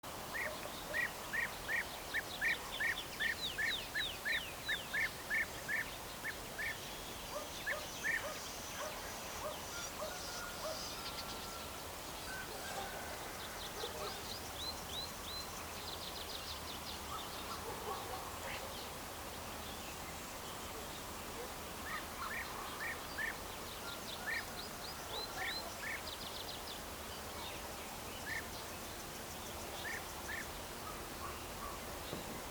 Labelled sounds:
European Bee-eater (Merops apiaster)
- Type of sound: flight call
- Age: adult
- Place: Sin'yaly, Cheboksarskiy Rayon, Chuvashia Republic, Russian Federation
- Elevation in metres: 140
- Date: 2023-06-23 16:30